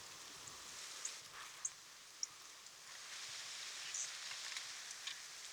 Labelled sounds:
Little Bunting (Emberiza pusilla)
- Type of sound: call
- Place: Argalant, Töv, Mongolia
- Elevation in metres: 1200
- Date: 2022-09-10 08:00